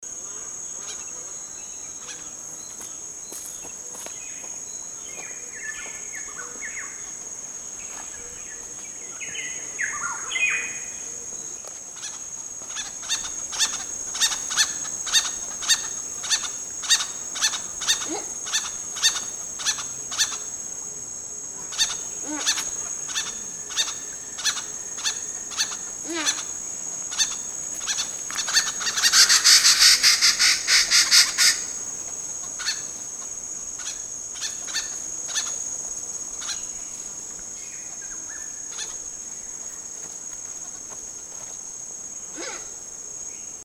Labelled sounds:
White-rumped Babbler (Turdoides leucopygia)
- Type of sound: call
- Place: Arsi, Oromia, Ethiopia
- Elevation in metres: 1900
- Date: 2015-01-21 11:40